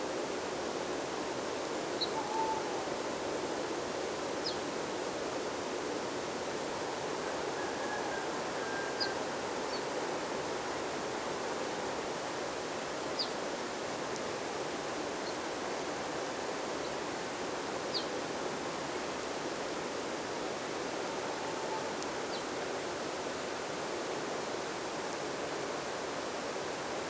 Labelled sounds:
Ortolan Bunting (Emberiza hortulana)
- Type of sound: nocturnal flight call
- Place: Chassey, Côte-d'Or, Bourgogne-Franche-Comté, France
- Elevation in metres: 320
- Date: 2022-09-12 04:17